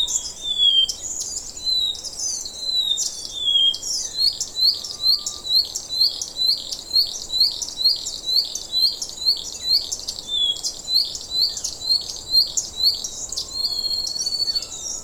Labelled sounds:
Giant White-eye (Megazosterops palauensis)
- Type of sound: song